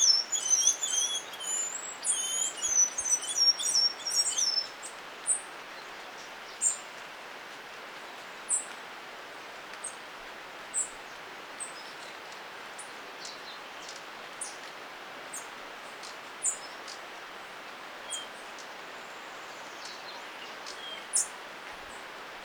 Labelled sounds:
Palm Tanager (Thraupis palmarum)
- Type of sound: song